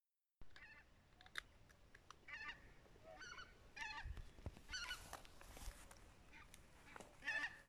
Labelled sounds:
Greater White-fronted Goose (Anser albifrons)
- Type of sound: call
- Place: Gmina Przemków (near Przemków), polkowicki, Województwo dolnośląskie, Poland
- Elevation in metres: 130
- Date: 2019-09-21 18:00
- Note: Comments: Three birds. Recording modifications: None. Habitat (inc. vegetation and level): Fish pond surround by a thick reed-bed. Behaviour: Birds flying above the water and reed-beds. Sex (with ID cues): None. Weather and other conditions: Clear evening. Comments on other birds: N/A